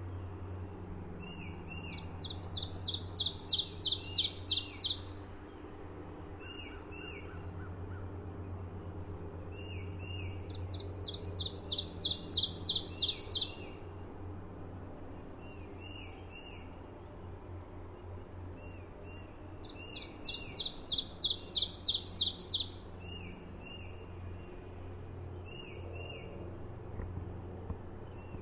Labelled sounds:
Ovenbird (Seiurus aurocapilla)
- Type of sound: song